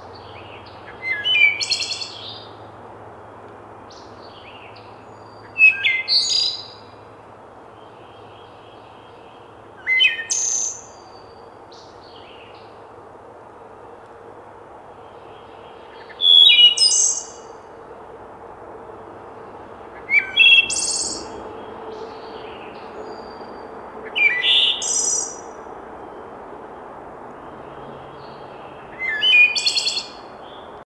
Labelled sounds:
Wood Thrush (Hylocichla mustelina)
- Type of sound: song